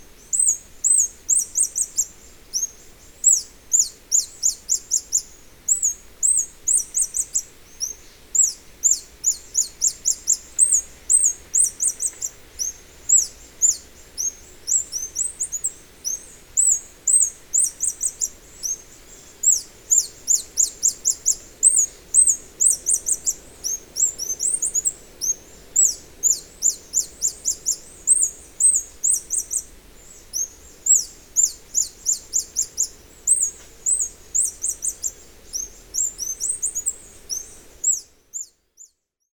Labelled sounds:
Reddish Hermit (Phaethornis ruber)
- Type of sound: song